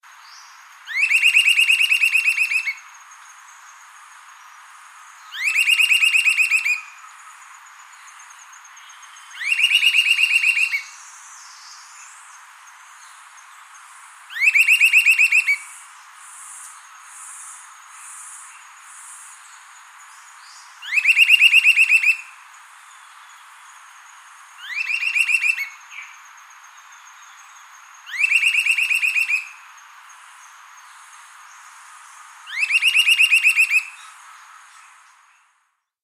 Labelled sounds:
Grey-hooded Attila (Attila rufus)
- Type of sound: call
- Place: Red Trail, Reserva Ecologica Guapiaçu, RJ, Brazil
- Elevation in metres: 400
- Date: 2015-11-29 10:30